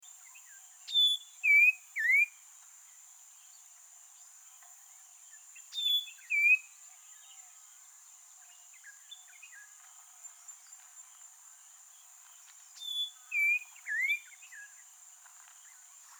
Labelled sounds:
Common Iora (Aegithina tiphia)
- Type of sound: call, song
- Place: Aldona, North Goa, Goa, India
- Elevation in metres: 0
- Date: 2012-09-20 17:58